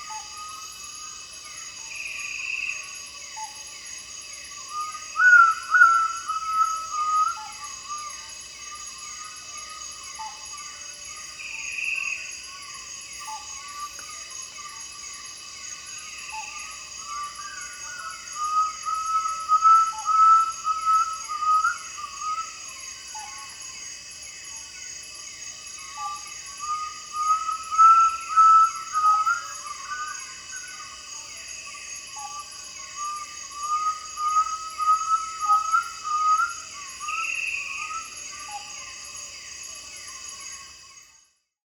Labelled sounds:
Oriental Bay Owl (Phodilus badius)
- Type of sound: song